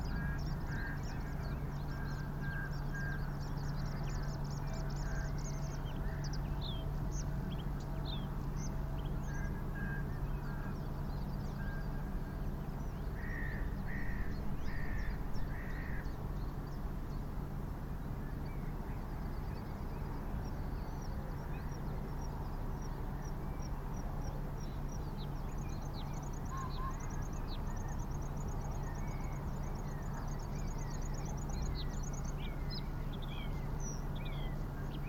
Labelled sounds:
Bluethroat (Luscinia svecica)
- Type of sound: song
- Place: Peine (near Ilsede), Niedersachsen, Germany
- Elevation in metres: 60
- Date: 2021-04-14 07:17
- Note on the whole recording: Variation of song. Audio not modified